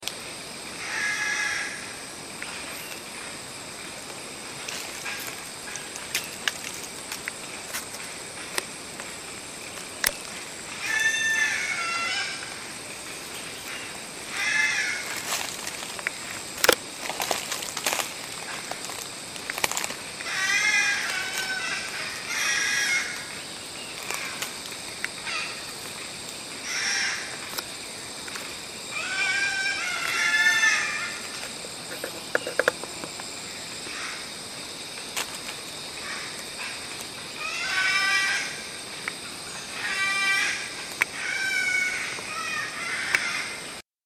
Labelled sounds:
Guianan Toucanet (Selenidera piperivora)
- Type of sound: alarm call, call
- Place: near Vila Nova, Mazagão, Amapá, Brazil
- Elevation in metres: 30
- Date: 2012-11-22 13:17
- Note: Recording: no filtering Habitat: Terra firme forest